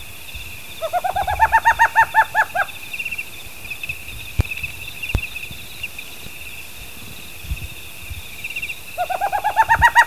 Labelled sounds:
Koepcke's Screech Owl (Megascops koepckeae)
- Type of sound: song